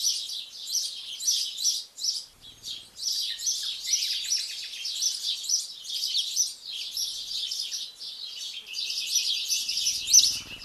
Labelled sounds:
House Sparrow (Passer domesticus)